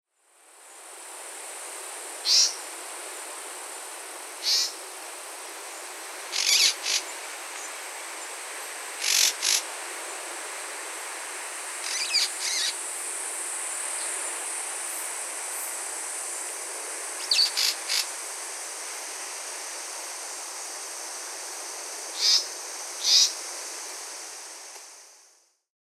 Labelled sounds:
Moluccan Monarch (Symposiachrus bimaculatus)
- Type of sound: call
- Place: Weda, Central Halmahera, North Maluku, Indonesia
- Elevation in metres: 80
- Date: 2019-09-01 09:00